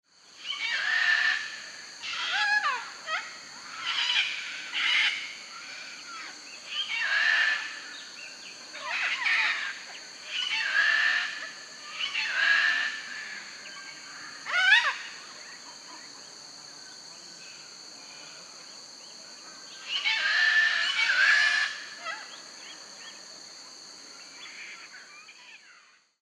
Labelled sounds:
Sulphur-crested Cockatoo (Cacatua galerita)
- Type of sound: call
- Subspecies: triton
- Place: Nekiei, Wario River, East Sepik Province, Papua New Guinea
- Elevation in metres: 75
- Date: 2011-02-25 07:05